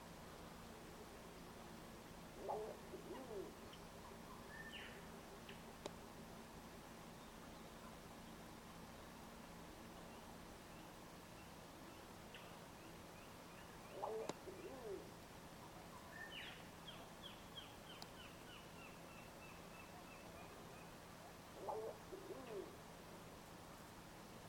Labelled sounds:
Wompoo Fruit Dove (Ptilinopus magnificus)
- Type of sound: call
- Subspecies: assimilis
- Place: Rainforest Camp, Iron Range National Park, Cape York Peninsula, Queensland, Australia
- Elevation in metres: 40
- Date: 2022-10-22 08:30
- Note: Three calls